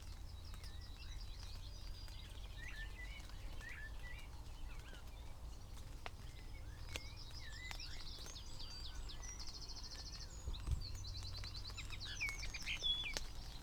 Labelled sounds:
Common Linnet (Linaria cannabina)
- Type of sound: song